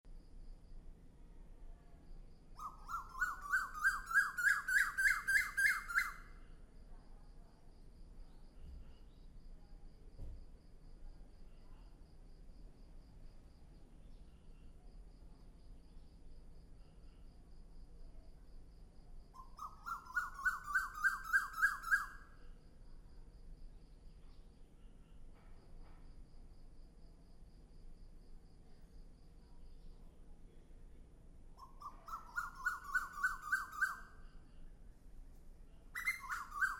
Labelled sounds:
Asian Koel (Eudynamys scolopaceus)
- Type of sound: call, song
- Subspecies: malayanus
- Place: Port Dixon Howes, Malaysia
- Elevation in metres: 30
- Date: 2011-01-27 19:50